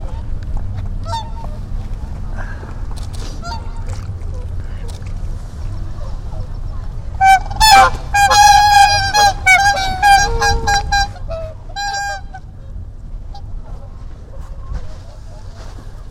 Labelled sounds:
Whooper Swan (Cygnus cygnus)
- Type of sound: call
- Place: Lake Kussharo, Teshikaga, Hokkaido Prefecture, Japan
- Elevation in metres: 130
- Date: 2017-02-19 14:00
- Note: calling while resting on the lake